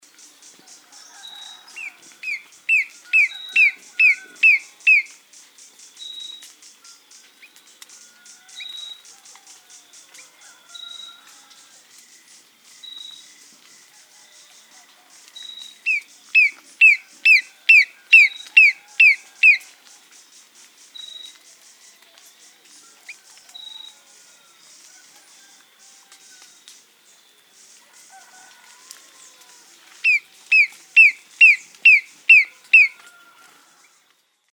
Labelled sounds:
Narrow-billed Antwren (Formicivora iheringi)
- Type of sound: song
- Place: Boa Nova, BA - dry forest, Brazil
- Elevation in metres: 740
- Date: 2002-07-25 06:10
- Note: Dry forest. Male